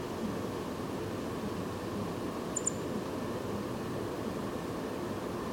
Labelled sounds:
Song Thrush (Turdus philomelos)
- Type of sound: call, flight call, nocturnal flight call
- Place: Great Britain (near Scopwick), Lincolnshire, England, United Kingdom
- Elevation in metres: 20
- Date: 2020-10-21 06:44
- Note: Recorder runs all night in rural Lincolnshire. No modification to recording, but 300Hz low-cut filter set on recorder. Possibly 2 x birds calling almost at the same time, or double call from single bird